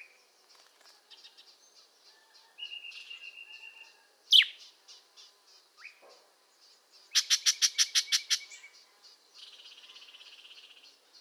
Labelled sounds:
Yellow-breasted Chat (Icteria virens)
- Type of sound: song